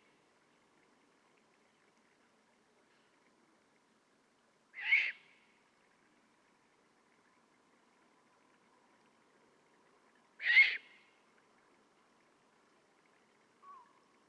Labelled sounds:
Eurasian Eagle-Owl (Bubo bubo)
- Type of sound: begging call